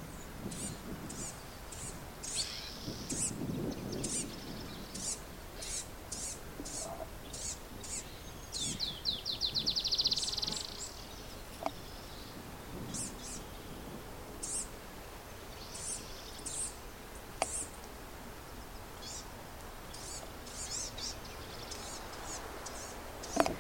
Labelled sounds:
Blue-grey Gnatcatcher (Polioptila caerulea)
- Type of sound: call